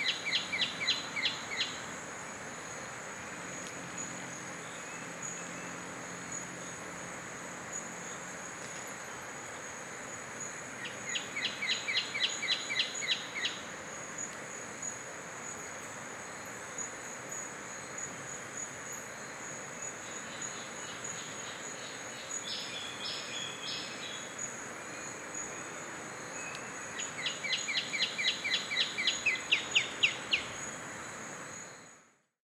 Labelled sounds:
Brown-backed Honeyeater (Ramsayornis modestus)
- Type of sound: song